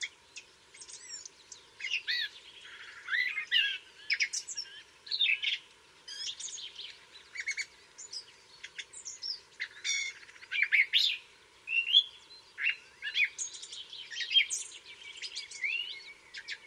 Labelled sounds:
Song Thrush (Turdus philomelos)